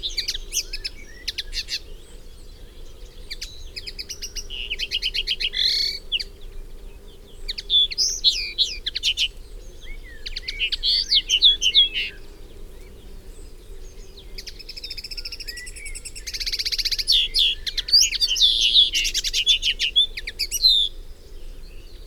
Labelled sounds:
Common Linnet (Linaria cannabina)